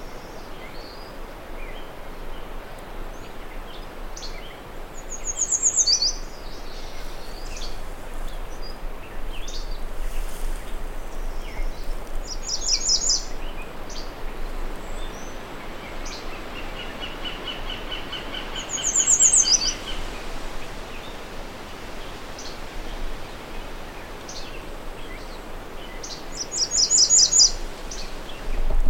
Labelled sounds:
American Redstart (Setophaga ruticilla)
- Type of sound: song